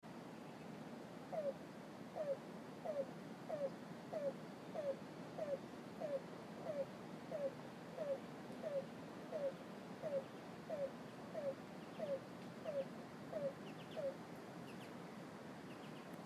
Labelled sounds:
Yellow-billed Cuckoo (Coccyzus americanus)
- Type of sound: call
- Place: Arcata, Humboldt County, California, United States
- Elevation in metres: 10
- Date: 2015-07-30 07:00
- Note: Very rare bird to Humboldt County; 3rd record of this species at the Arcata Marsh